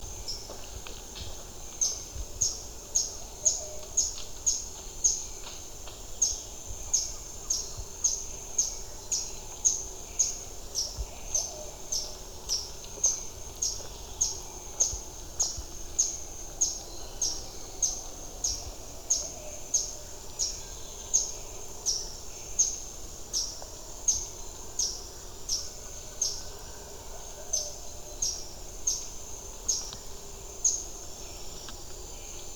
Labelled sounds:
Painted Tody-Flycatcher (Todirostrum pictum)
- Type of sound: song
- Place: Iracema falls, Presidente Figueiredo, Amazonas, Brazil
- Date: 2006-07-17 08:45
- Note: ID certainty 100%. (Archiv. tape 391 side B track 2 seq. B)